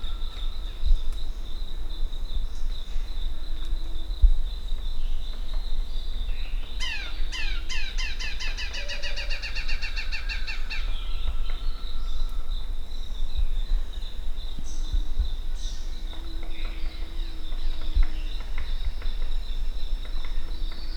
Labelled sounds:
Grey-hooded Flycatcher (Mionectes rufiventris)
- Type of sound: song